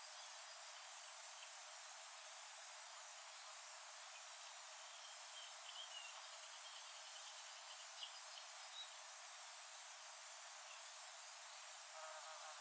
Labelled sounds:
Eurasian Tree Sparrow (Passer montanus)
- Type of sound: call, song
- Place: Bobingen / Schwettinger -in Bayern, Germany
- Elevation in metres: 516
- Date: 2020-05-21